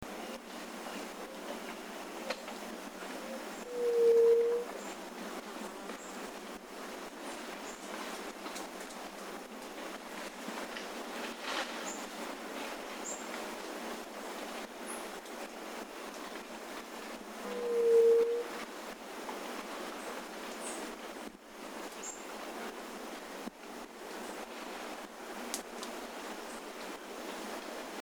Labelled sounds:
White-tipped Dove (Leptotila verreauxi)
- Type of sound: song
- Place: Alto Alegre do Pindaré, Maranhao, Brazil
- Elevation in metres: 20
- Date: 2011-07-08 07:30